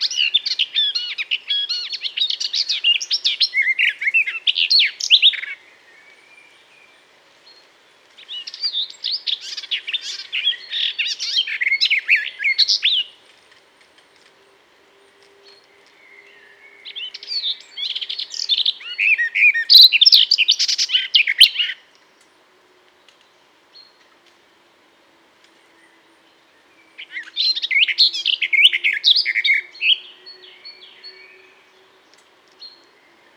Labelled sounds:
Garden Warbler (Sylvia borin)
- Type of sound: song